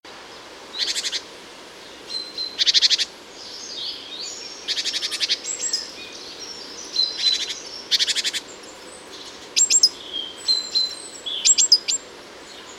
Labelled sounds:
Great Tit (Parus major)
- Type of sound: call
- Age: adult
- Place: Geel, Antwerpen, Vlaanderen, Belgium
- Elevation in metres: 20
- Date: 2020-04-29 09:50